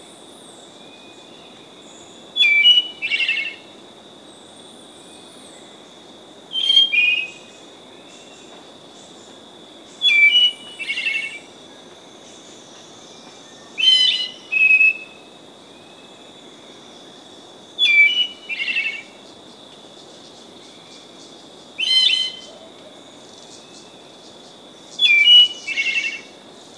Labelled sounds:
Speckled Nightingale-Thrush (Catharus maculatus)